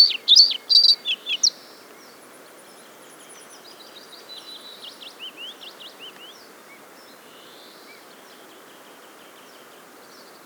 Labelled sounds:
Bluethroat (Luscinia svecica)
- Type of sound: song